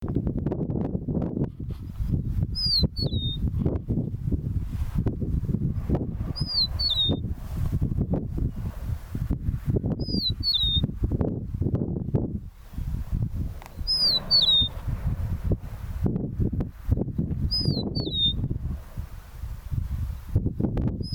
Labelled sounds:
Rufous-naped Lark (Mirafra africana)
- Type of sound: call
- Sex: male
- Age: adult
- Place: Grassland near Bultfontein rd, Bloemfontein, Free State, South Africa
- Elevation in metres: 1300
- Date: 2022-10-15 09:30